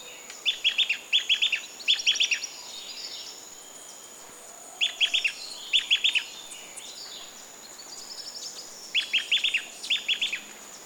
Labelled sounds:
Sooty-headed Tyrannulet (Phyllomyias griseiceps)
- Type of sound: call, song
- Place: Rio Silanche, Pedro Vicente Maldonado, Pichincha, Ecuador
- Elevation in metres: 400
- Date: 2019-11-10 00:00